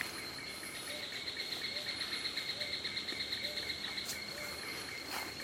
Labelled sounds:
Little Woodpecker (Veniliornis passerinus)
- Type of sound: song
- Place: Caturaí-Goiás Rio dos peixes, Brazil
- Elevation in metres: 700
- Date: 2023-05-25 8:29